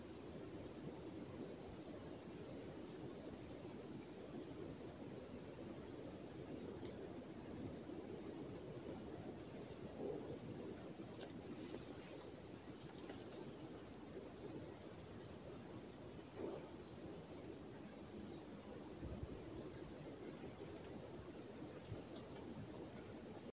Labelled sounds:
Dunnock (Prunella modularis)
- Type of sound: alarm call, call
- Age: adult
- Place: Kopačevo, Općina Bilje, Osijek-Baranja County, Croatia
- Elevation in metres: 80
- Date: 2022-02-08 11:00